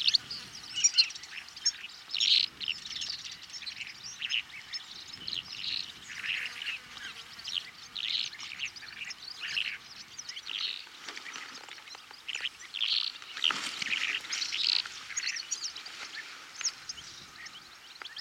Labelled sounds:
Calandra Lark (Melanocorypha calandra)
- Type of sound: flight call